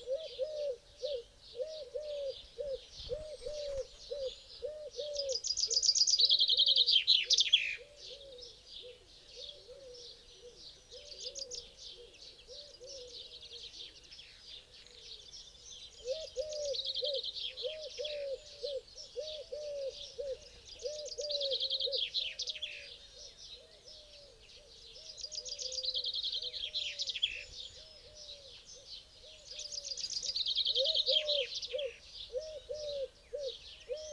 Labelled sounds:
Common Chaffinch (Fringilla coelebs)
- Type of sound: song